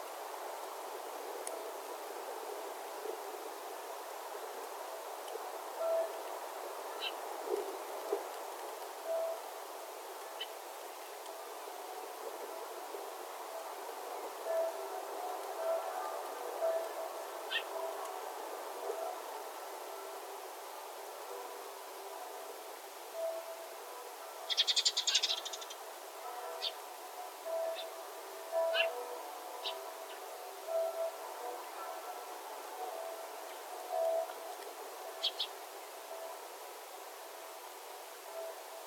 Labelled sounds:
Eurasian Tree Sparrow (Passer montanus)